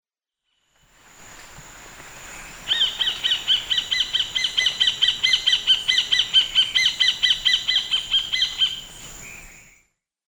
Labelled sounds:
Roadside Hawk (Rupornis magnirostris)
- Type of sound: Song
- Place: Jaguaripe, Bahia, Brazil
- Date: 2009-08-18 13:48